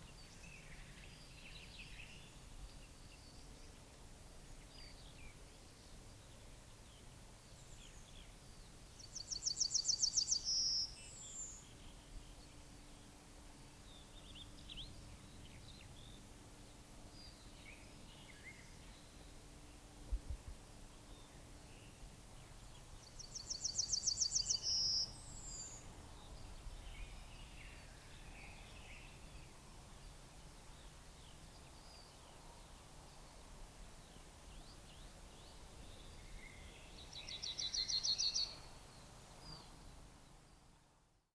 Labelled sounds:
Yellowhammer (Emberiza citrinella)
- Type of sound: song